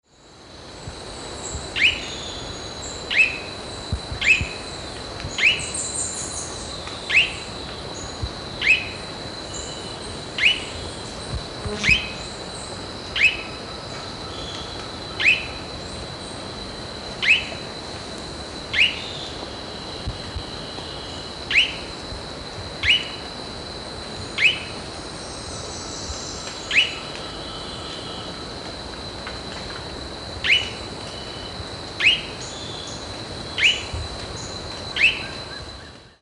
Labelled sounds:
Blue-rumped Manakin (Lepidothrix isidorei)
- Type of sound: call
- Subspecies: isidorei
- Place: Napo: 3 km NW Guagua Sumaco, Ecuador
- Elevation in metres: 1260
- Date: 1996-08-27 06:45